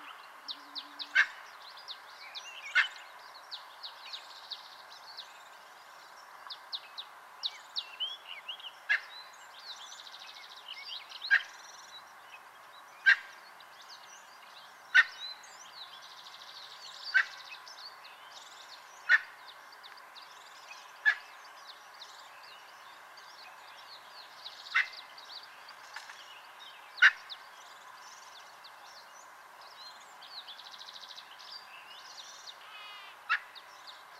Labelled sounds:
Cape Spurfowl (Pternistis capensis)
- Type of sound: call